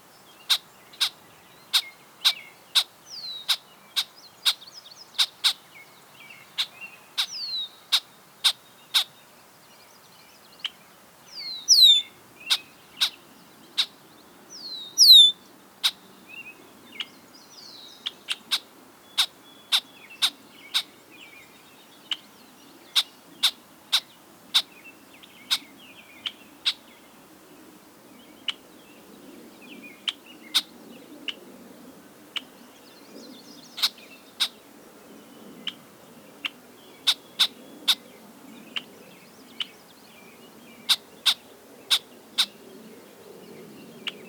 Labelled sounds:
Red-winged Blackbird (Agelaius phoeniceus)